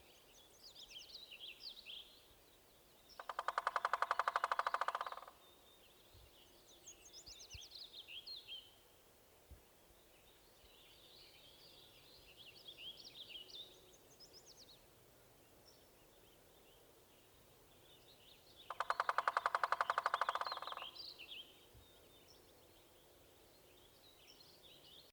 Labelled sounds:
American Three-toed Woodpecker (Picoides dorsalis)
- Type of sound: drumming